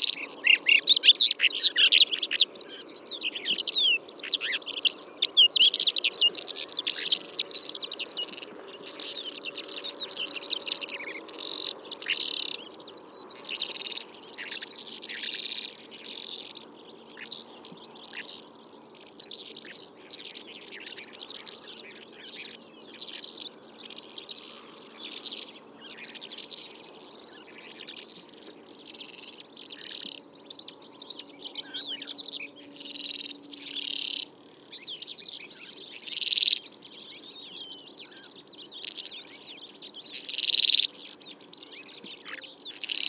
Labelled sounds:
Calandra Lark (Melanocorypha calandra)
- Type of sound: song